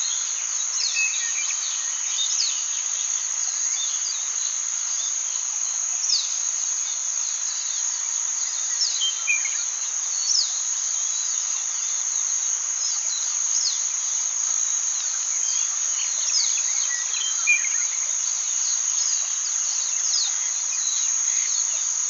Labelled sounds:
Western Meadowlark (Sturnella neglecta)